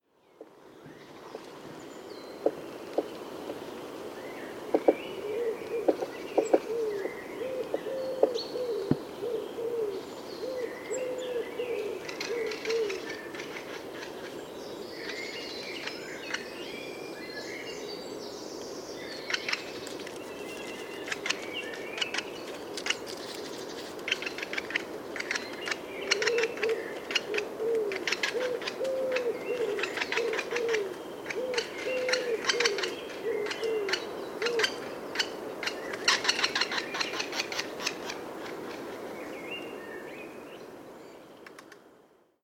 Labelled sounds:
Great Spotted Woodpecker (Dendrocopos major)
- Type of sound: call
- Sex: female
- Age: adult
- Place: Tyresta National Park, Sweden
- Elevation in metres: 70
- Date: 2021-04-04 08:00
- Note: Female calling, being chased by a male bird